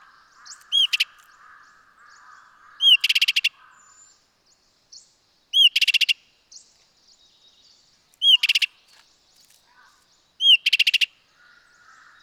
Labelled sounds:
Rusty-tailed Flycatcher (Ficedula ruficauda)